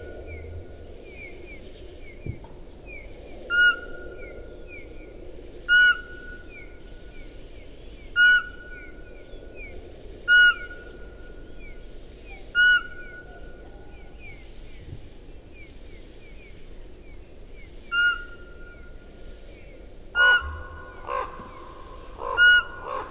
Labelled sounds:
Eurasian Pygmy Owl (Glaucidium passerinum)
- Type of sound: song